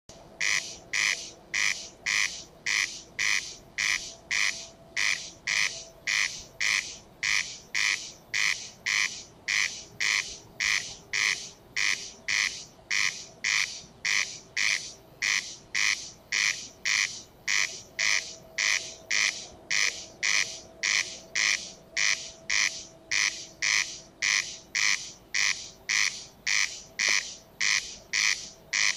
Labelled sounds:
Corn Crake (Crex crex)
- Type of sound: song
- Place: Dahme-Spreewald (near Heidesee), Brandenburg, Germany
- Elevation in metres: 40
- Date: 2015-07-12 03:50